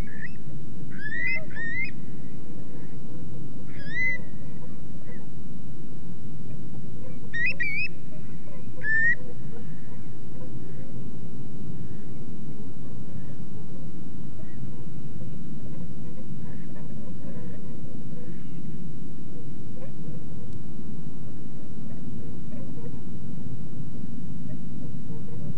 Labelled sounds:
Eurasian Curlew (Numenius arquata)
- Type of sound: nocturnal flight call